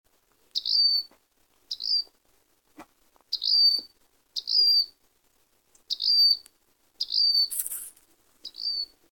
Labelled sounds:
Rock Wren (Salpinctes obsoletus)
- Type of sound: song
- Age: adult
- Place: La Colorada, Santa Catarina, Nuevo León, Mexico
- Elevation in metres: 1000
- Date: 2023-10-21 07:47